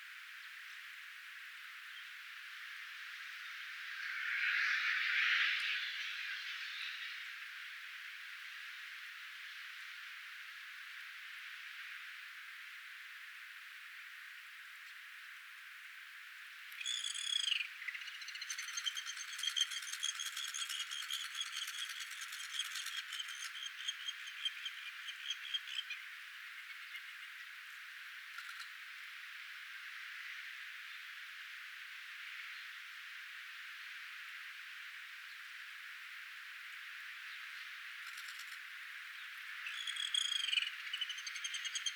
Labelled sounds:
Red-billed Tropicbird (Phaethon aethereus)
- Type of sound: flight call